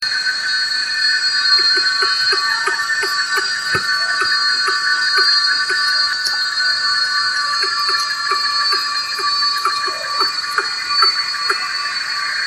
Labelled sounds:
Amazonian Motmot (Momotus momota)
- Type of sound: alarm call
- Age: adult
- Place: Reserva do Setor Sítio de Recreio Caraíbas-Goiânia, Goiás, Brazil
- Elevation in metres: 750
- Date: 2020-10-05 18:27